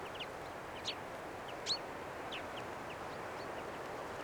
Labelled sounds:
Common Chaffinch (Fringilla coelebs)
- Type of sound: flight call
- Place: Armorique Natural Regional Park (near Ouessant), Finistère, Bretagne, France
- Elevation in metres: 30
- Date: 2018-10-31 09:00